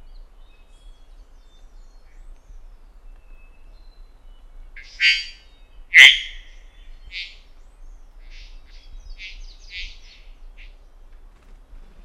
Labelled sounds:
Three-wattled Bellbird (Procnias tricarunculatus)
- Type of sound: song